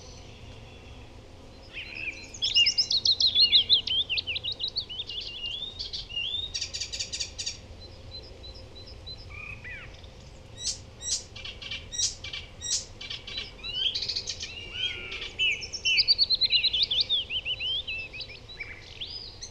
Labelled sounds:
Icterine Warbler (Hippolais icterina)
- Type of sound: song